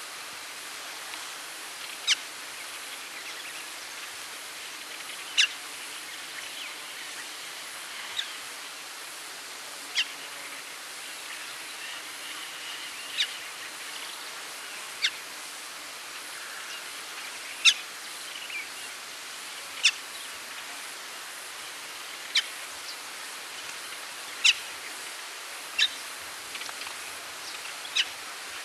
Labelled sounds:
Diuca Finch (Diuca diuca)